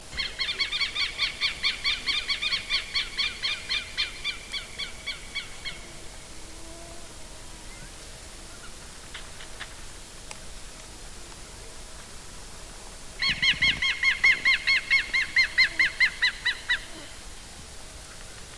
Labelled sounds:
Southern Lapwing (Vanellus chilensis)
- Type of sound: call
- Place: Itapoá - Volta Velha, Santa Catarina, Brazil
- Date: 2004-08-09 18:00
- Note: ID certainty 100%. (Archiv. tape 333 side B track 48 seq. B)